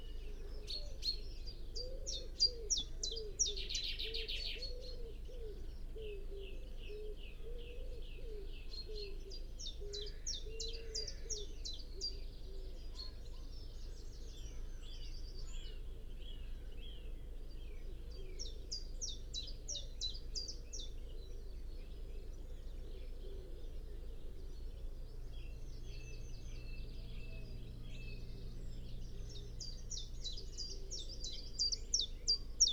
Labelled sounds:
Common Chiffchaff (Phylloscopus collybita)
- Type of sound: song
- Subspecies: collybita
- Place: Ryedale District (near Helperthorpe), North Yorkshire, England, United Kingdom
- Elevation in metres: 80
- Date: 2023-04-07 06:47